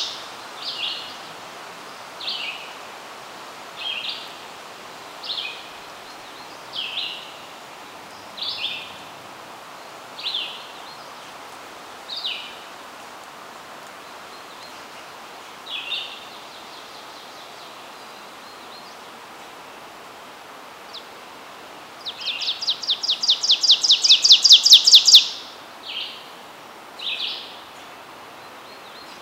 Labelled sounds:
Ovenbird (Seiurus aurocapilla)
- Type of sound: song